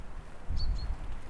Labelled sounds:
Common Chaffinch (Fringilla coelebs)
- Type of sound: call
- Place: Isle of Rum, Scotland, United Kingdom
- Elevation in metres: 10
- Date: 2021-01-31 10:43